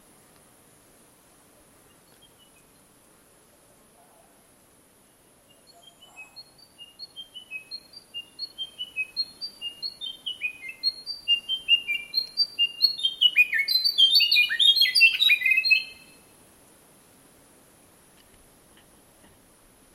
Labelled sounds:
White-browed Shortwing (Brachypteryx montana)
- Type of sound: song
- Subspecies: saturata
- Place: Mount Kerinci, West Sumatra, Sumatra, Indonesia
- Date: 2014-06-18